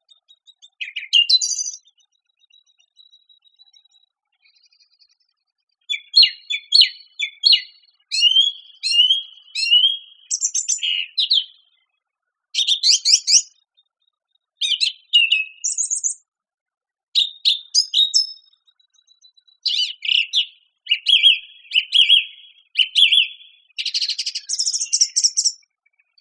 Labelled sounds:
Song Thrush (Turdus philomelos)
- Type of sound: song